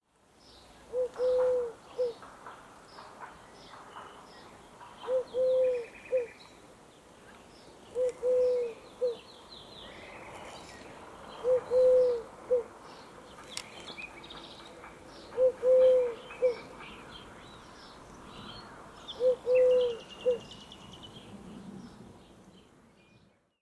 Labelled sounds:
Eurasian Collared Dove (Streptopelia decaocto)
- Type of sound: song
- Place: Doni Štoj, Opština Ulcinj, Montenegro
- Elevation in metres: 0
- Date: 2017-04-28 07:00